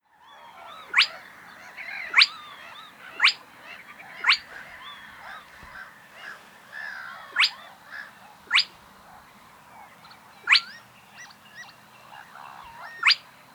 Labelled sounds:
Spotted Crake (Porzana porzana)
- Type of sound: song
- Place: Neeracherried ZH, Switzerland
- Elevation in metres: 400
- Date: 2020-04-26 09:10